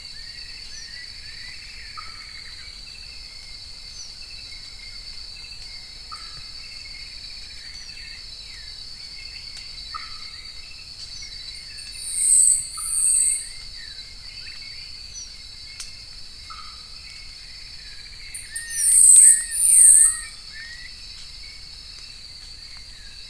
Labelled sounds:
Pectoral Sparrow (Arremon taciturnus)
- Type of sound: song